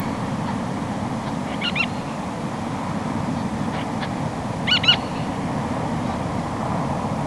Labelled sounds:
Bar-tailed Godwit (Limosa lapponica)
- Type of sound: nocturnal flight call
- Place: Ireland (near Ballyvoge), Cork, County Cork, Ireland
- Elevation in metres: 50
- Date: 2021-09-21 02:00